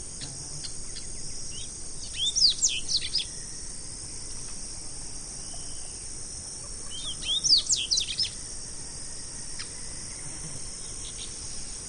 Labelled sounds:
Double-collared Seedeater (Sporophila caerulescens)
- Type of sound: song